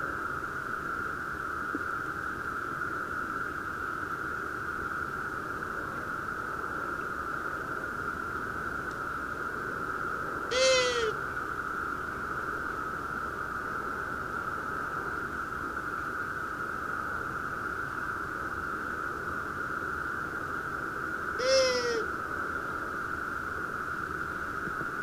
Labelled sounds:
Long-eared Owl (Asio otus)